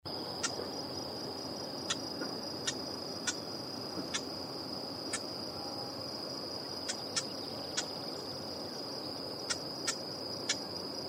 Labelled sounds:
Wren-like Rushbird (Phleocryptes melanops)
- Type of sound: call
- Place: Dique do Furadinho, Cubatão, São Paulo, Brazil
- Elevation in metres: 10
- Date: 2015-06-17 07:00